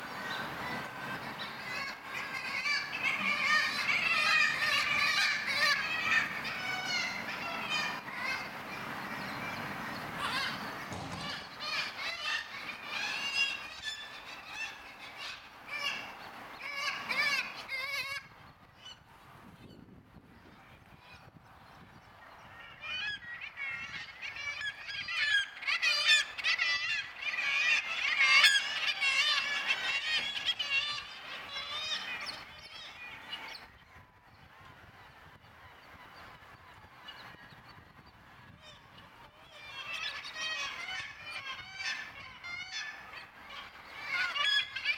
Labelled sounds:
Black-legged Kittiwake (Rissa tridactyla)
- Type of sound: call
- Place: Troms, Tromsø, Norway
- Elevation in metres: 10
- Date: 2023-07-25 11:25